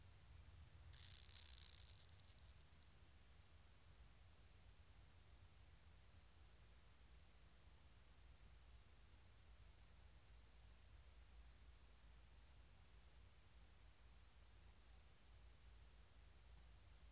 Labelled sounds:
Stripe-winged Grasshopper (Stenobothrus lineatus)
- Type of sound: calling song, rivalry song
- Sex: male
- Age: adult
- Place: N.P. De Hoge Veluwe, De Plijmen, Netherlands
- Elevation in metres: 35
- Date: 1993-07-24
- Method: studio recording
- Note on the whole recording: mic-att, h.pass, 3m, roep, stoor en sprongen, 23,8°C, setting:3